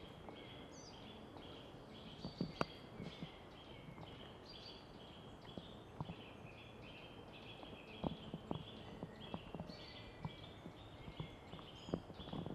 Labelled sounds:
Eurasian Nuthatch (Sitta europaea)
- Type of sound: call
- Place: Myslivka, Dolyns'kyi district, Ivano-Frankivsk Oblast, Ukraine
- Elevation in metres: 1000
- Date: 2023-04-29 10:30